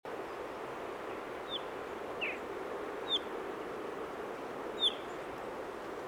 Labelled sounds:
Eurasian Bullfinch (Pyrrhula pyrrhula)
- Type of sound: flight call
- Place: Eurabol, Cataibh, Na Gàidhealtachd, Scotland, United Kingdom
- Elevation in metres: 10
- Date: 2020-12-01 13:19